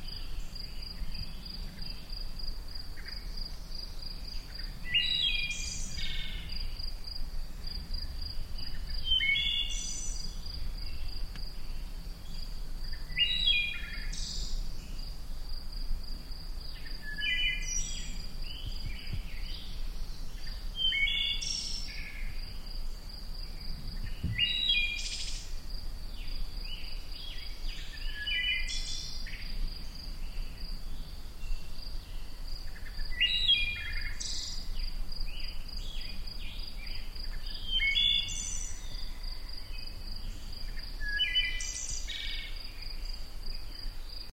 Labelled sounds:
Wood Thrush (Hylocichla mustelina)
- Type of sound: song